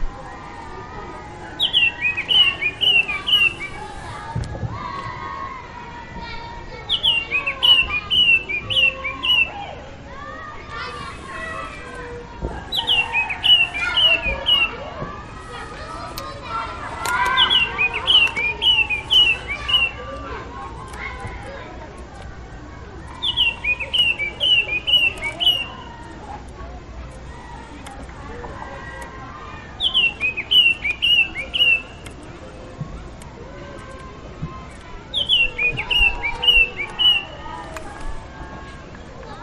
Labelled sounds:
White-browed Scrub Robin (Cercotrichas leucophrys)
- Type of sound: song